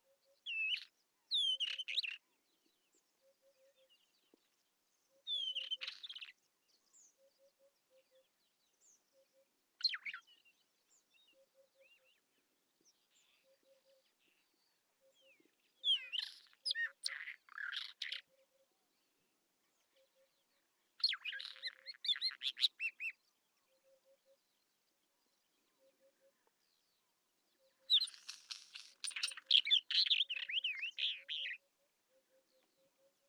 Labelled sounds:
Isabelline Wheatear (Oenanthe isabellina)
- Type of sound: song